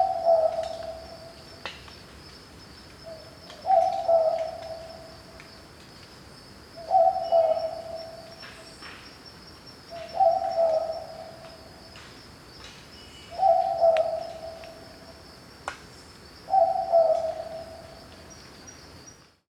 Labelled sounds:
Australian Boobook (Ninox boobook)
- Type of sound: song